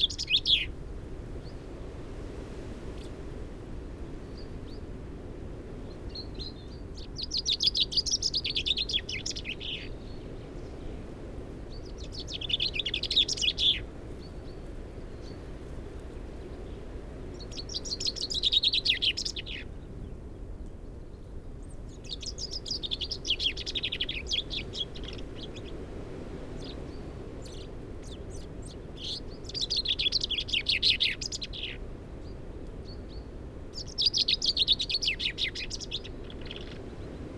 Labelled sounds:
Common Chaffinch (Fringilla coelebs)